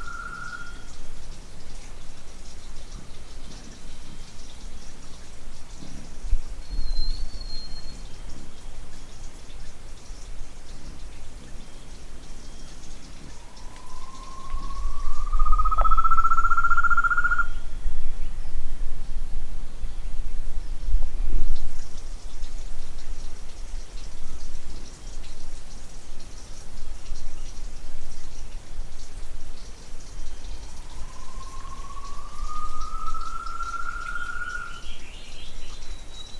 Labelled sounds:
Rufous-tailed Antthrush (Chamaeza ruficauda)
- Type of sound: song